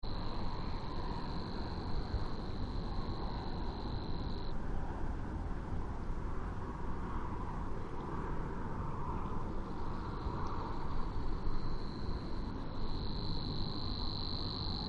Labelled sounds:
Savi's Warbler (Locustella luscinioides)
- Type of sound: song
- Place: Uppsala, Uppsala län, Sweden
- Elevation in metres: 20
- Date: 2015-06-28 23:20